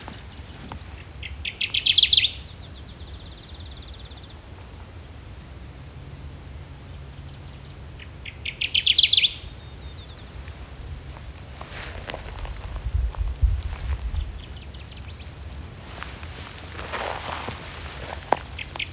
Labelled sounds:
Kirtland's Warbler (Setophaga kirtlandii)
- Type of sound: song
- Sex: male
- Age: adult
- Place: 17th Ave, Adams County, Wisconsin, United States
- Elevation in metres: 300
- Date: 2023-06-21 07:17
- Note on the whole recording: Natural vocalization for banded bird on territory. Note a second male singing as well. Singing from the top of the 10 foot pine